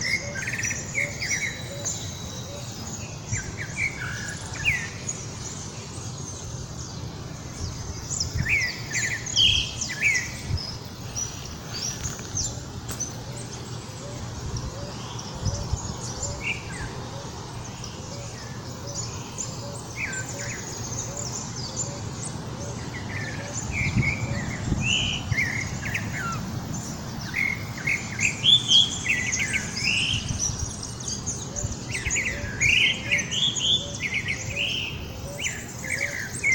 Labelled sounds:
Tropical Mockingbird (Mimus gilvus)
- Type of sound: song